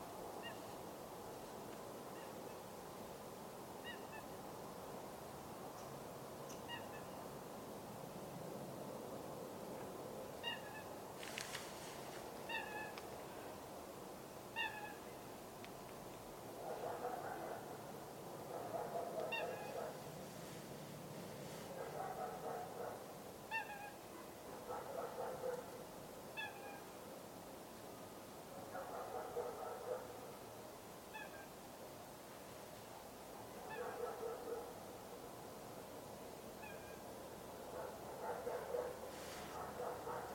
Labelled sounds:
Eurasian Coot (Fulica atra)
- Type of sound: flight call, nocturnal flight call
- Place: Bidasoaldea (near Hondarribia), Gipuzkoa, Euskadi, Spain
- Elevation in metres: 10
- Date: 2021-04-14 23:30